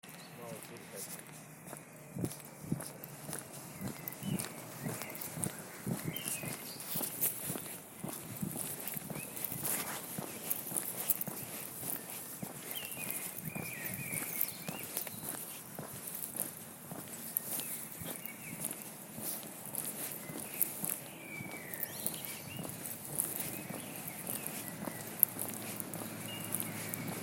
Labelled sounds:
Common Blackbird (Turdus merula)
- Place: Prague, Hlavní město Praha, Hlavní město Praha, Czech Republic
- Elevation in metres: 260
- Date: 2019-03-25 04:00
- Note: Запись не изменялась. Место обитания: город